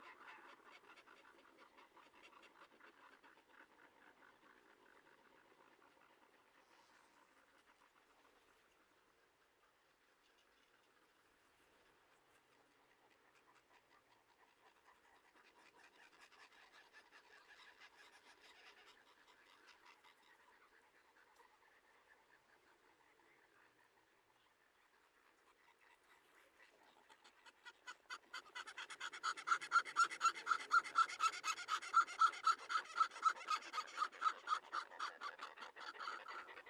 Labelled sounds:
Antarctic Petrel (Thalassoica antarctica)
- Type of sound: call, song
- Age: adult
- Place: Svarthamaren, Dronning Maud Land, Antarctica
- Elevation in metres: 1600
- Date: 2022-11-24 10:00
- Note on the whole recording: Recorder left ab 24h in colony of petrels in Antarctica, the recording is not filtered - only reduced volume to ab. -2db (normalized) AND 250 HZ HUM. A great thanks to my colleagues at Norwegian Polar Institute for bringing the equipment out in field!